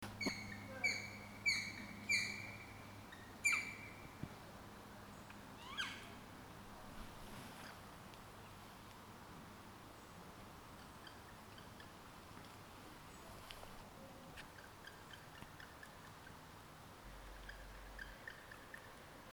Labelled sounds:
Black Woodpecker (Dryocopus martius)
- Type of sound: call
- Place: Königstuhl Heidelberg, Germany
- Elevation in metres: 550
- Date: 2017-10-01 10:00